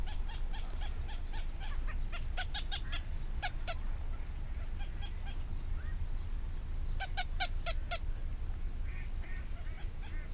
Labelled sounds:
Little Bittern (Ixobrychus minutus)
- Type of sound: begging call
- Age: juvenile
- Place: Jakubovské rybníky, Slovakia
- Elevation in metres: 150
- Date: 2014-08-27 20:00
- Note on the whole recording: Voice of 4 youngs in reeds, with rest of down, well flying. Same birds as XC193919